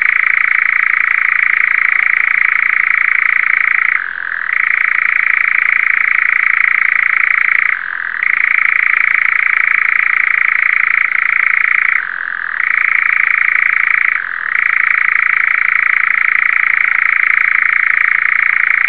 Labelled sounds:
European Nightjar (Caprimulgus europaeus)
- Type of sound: song